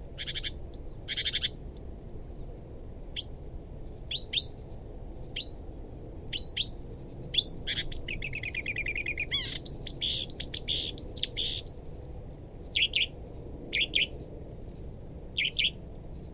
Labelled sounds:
Marsh Warbler (Acrocephalus palustris)
- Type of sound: song